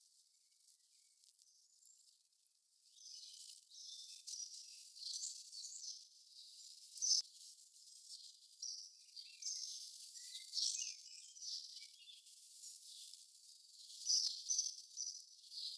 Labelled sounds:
House Sparrow (Passer domesticus)
- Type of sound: call